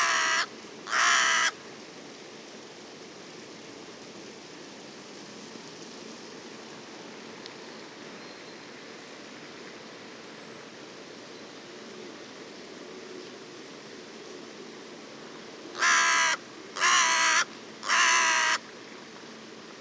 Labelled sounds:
Carrion Crow (Corvus corone)
- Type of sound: call